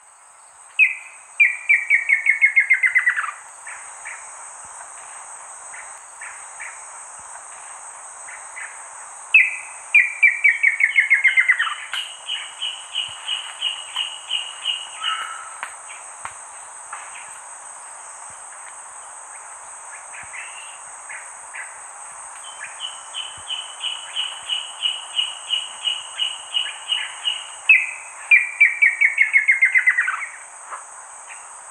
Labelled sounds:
White-lined Antbird (Myrmoborus lophotes)
- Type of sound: song
- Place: Manu Amazonia Lodge, Cuzco, Peru
- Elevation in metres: 200
- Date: 1995-06-29 16:00
- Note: ID certainty 100%. (Archiv. tape 29 side B track 15 seq. C)